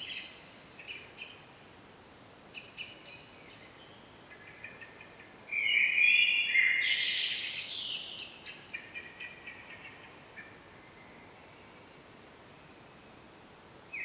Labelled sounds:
Common Blackbird (Turdus merula)